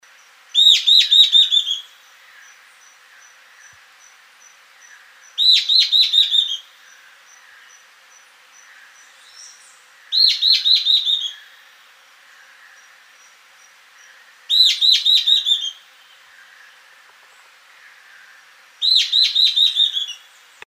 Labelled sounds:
Euler's Flycatcher (Lathrotriccus euleri)
- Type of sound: song
- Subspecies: bolivianus
- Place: Moyobamba, San Martin, Peru
- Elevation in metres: 2000
- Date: 2010-12-24